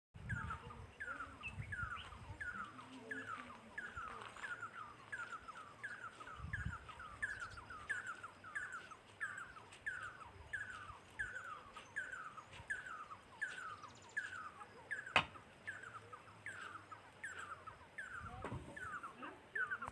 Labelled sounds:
Red-and-yellow Barbet (Trachyphonus erythrocephalus)
- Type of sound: duet
- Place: Osoit, oloitoktok, Kenya
- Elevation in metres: 1400
- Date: 2020-02-03